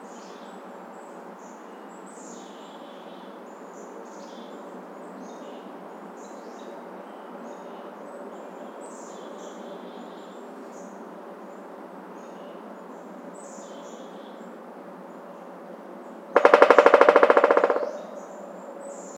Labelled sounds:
Pileated Woodpecker (Dryocopus pileatus)
- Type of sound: drumming